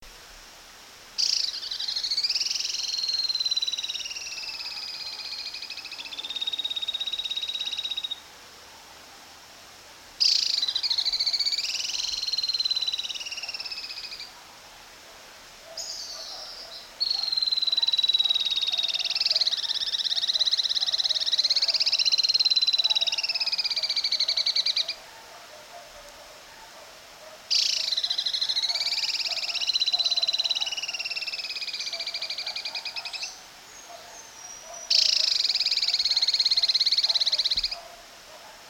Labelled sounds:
Rufous-breasted Leaftosser (Sclerurus scansor)
- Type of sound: song
- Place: Lajeado, Lajeado, Rio Grande do Sul, Brazil
- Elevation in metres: 60
- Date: 2014-03-09 08:30